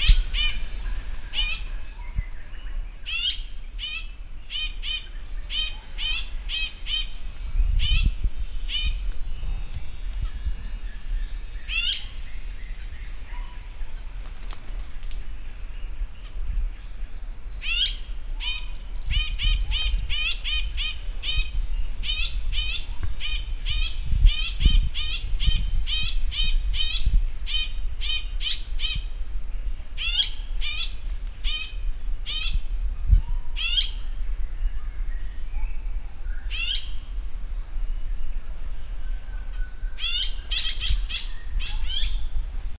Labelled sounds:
Olive Bulbul (Iole viridescens)
- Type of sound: call